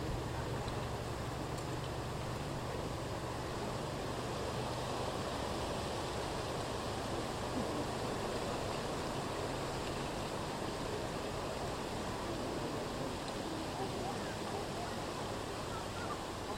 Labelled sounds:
Squatter Pigeon (Geophaps scripta)
- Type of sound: call